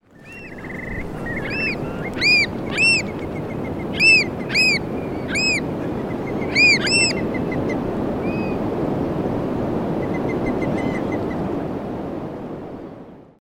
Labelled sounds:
American Oystercatcher (Haematopus palliatus)
- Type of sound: flight call
- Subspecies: palliatus
- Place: Playa Mantagua, Valparaíso, Chile
- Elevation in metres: 10
- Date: 2023-10-09 10:15
- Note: Calls given while flying over the beach